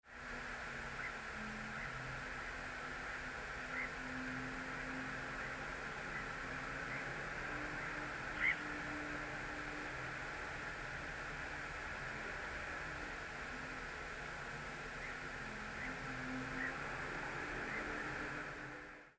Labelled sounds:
Black-headed Gull (Chroicocephalus ridibundus)
- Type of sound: nocturnal flight call
- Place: Thongsbridge, Holmfirth, West Yorkshire, United Kingdom
- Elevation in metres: 150
- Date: 2021-02-25 22:02
- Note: Nocturnal flight calls, slightly amplified. Please can someone point me in the right direction?